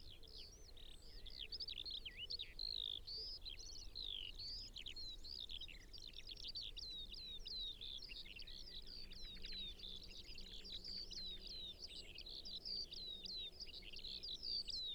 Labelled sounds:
Eurasian Skylark (Alauda arvensis)
- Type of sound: song
- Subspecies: arvensis
- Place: Ryedale District (near West Lutton), North Yorkshire, England, United Kingdom
- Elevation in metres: 120
- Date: 2023-06-15 06:59